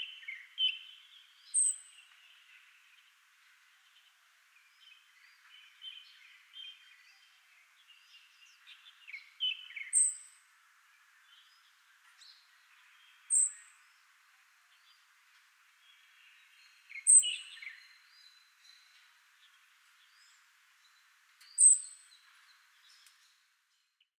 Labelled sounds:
Pale Thrush (Turdus pallidus)
- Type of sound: call